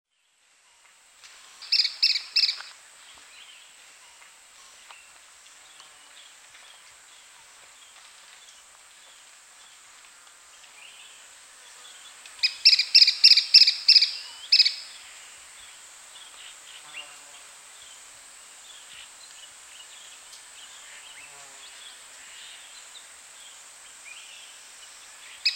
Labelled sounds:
Grey-capped Pygmy Woodpecker (Yungipicus canicapillus)
- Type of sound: song
- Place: Doi Inthanon, Thailand
- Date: 2009-03-31